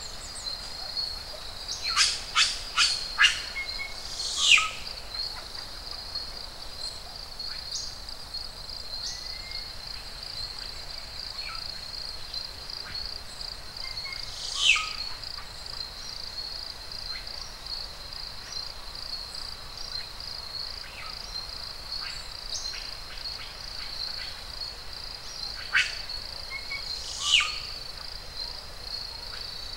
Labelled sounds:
Red-rumped Cacique (Cacicus haemorrhous)
- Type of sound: call, song
- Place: Ubatuba - Pica Pau area, Sao Paulo, Brazil
- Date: 2004-07-23 16:30
- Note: ID certainty 100%. (Archiv. tape 322 side B track 23 seq. A)